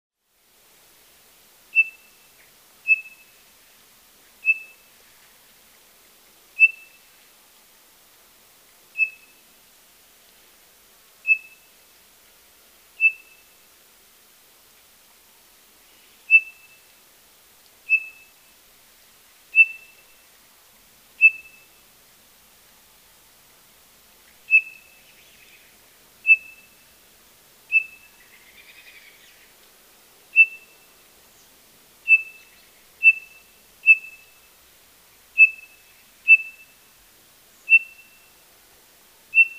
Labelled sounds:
Townsend's Solitaire (Myadestes townsendi)
- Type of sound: call
- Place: Canyon Estates Trailhead and Crest Trail (near Cedar Crest), Bernalillo County, New Mexico, United States
- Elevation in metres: 2000
- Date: 2017-02-14 08:16